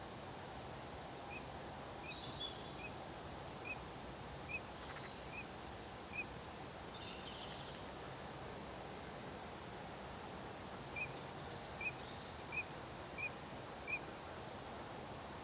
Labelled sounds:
Eurasian Teal (Anas crecca)
- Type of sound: call
- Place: Amersfoort, Amersfoort, Utrecht, Netherlands
- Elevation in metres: 30
- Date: 2021-03-25 04:15